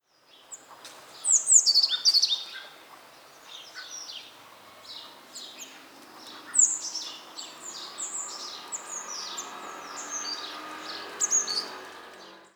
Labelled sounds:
African Blue Tit (Cyanistes teneriffae)
- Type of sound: song
- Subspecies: ultramarinus
- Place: Rafraf, Ras Jebel, Gouvernorat de Bizerte, Tunisia
- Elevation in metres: 20
- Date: 2015-11-12 07:05